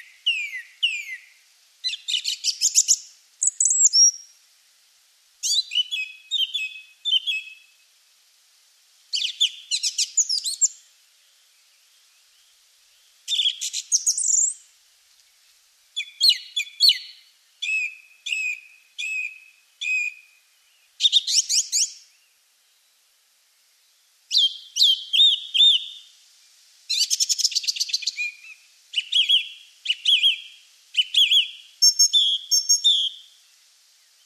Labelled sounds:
Song Thrush (Turdus philomelos)
- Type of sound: song